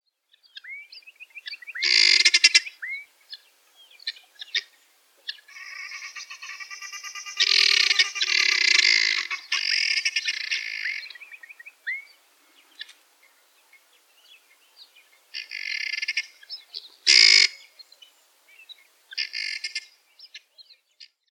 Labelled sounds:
Helmeted Guineafowl (Numida meleagris)
- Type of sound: call
- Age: adult
- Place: City of Matlosana (near Klerksdorp), Southern DC, North West, South Africa
- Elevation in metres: 1400
- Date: 2022-03-19 06:30
- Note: Flock foraging in grass among thorn trees